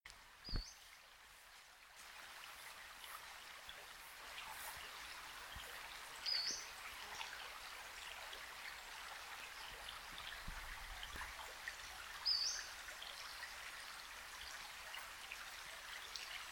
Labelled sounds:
Pacific-slope Flycatcher (Empidonax difficilis)
- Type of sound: song
- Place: Muir Woods National Monument, Mill Valley, Marin, California, United States
- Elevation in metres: 50
- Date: 2017-05-17 08:30